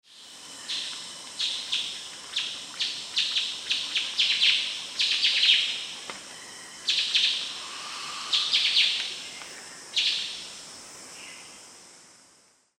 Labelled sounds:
Golden Cuckooshrike (Campochaera sloetii)
- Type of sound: call
- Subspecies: sloetii
- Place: Nekiei, Wario River, East Sepik Province, Papua New Guinea
- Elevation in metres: 65
- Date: 2011-02-26 11:35